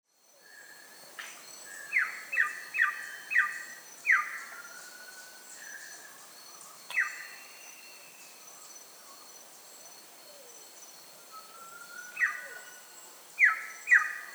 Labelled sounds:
Scarlet-rumped Cacique (Cacicus microrhynchus)
- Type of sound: alarm call, call
- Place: Parque Nacional Natural Utría, Choco, Colombia
- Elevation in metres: 20
- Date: 2017-01-27 17:43
- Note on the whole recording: Several individuals (hiding in dense vegetation) agitated in the presence of Ramphastos ambiguus. Habitat: mangrove, primary forest